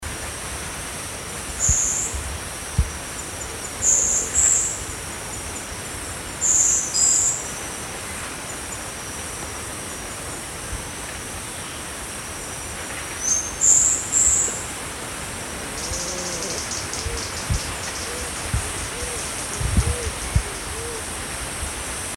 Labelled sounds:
Midget Flowerpecker (Dicaeum aeneum)
- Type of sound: call
- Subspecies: becki
- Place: Mt Austen, Guadalcanal, Solomon Islands
- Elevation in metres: 360
- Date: 2006-12-10 07:00
- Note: Tape ref. B 373-376